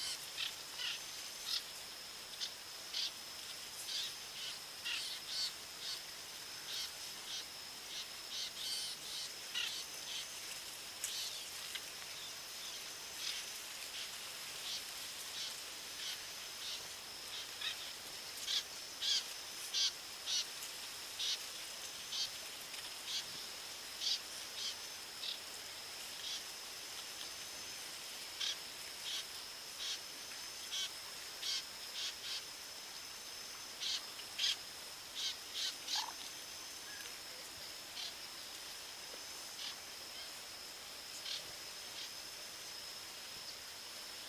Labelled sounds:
Eurasian Reed Warbler (Acrocephalus scirpaceus)
- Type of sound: begging call